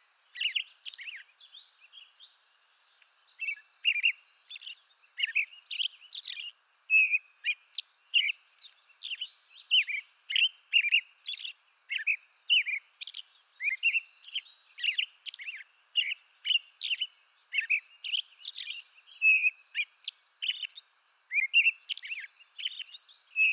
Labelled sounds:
American Robin (Turdus migratorius)
- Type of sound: song